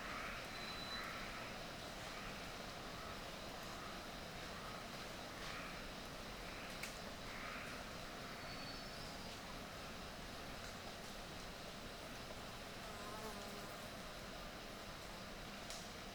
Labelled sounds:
Metaphrynella pollicaris
- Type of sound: advertisement call